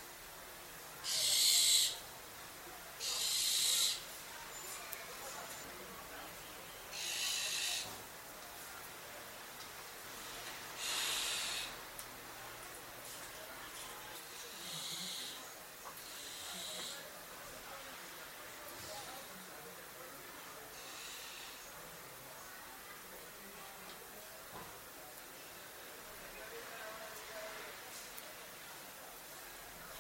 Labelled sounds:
Iberian Magpie (Cyanopica cooki)
- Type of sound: call